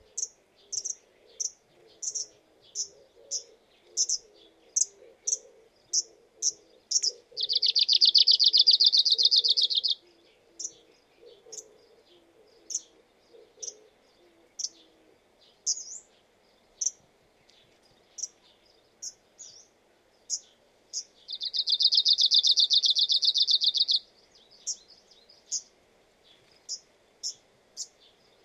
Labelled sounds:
Arctic Warbler (Phylloscopus borealis)